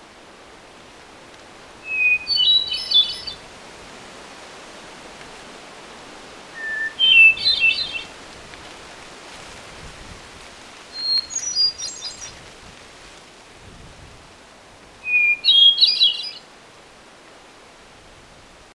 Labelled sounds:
Hermit Thrush (Catharus guttatus)
- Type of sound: song